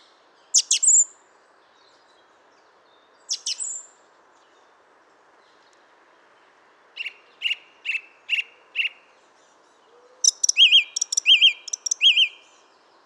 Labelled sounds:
Song Thrush (Turdus philomelos)
- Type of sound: song